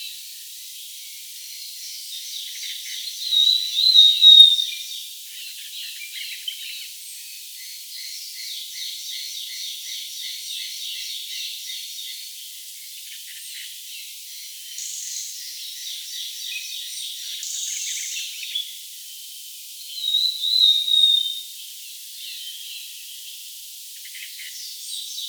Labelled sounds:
Swynnerton's Robin (Swynnertonia swynnertoni)
- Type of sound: song